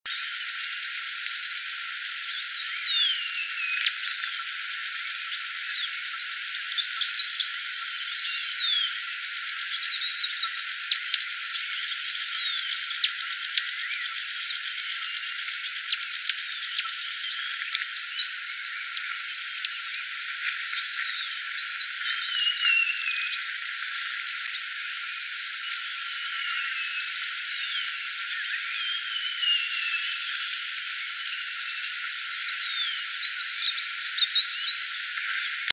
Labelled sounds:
Burmese Bushtit (Aegithalos sharpei)
- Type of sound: call
- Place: Mindat, Chin State, Myanmar
- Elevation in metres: 2500
- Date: 2018-04-02 09:00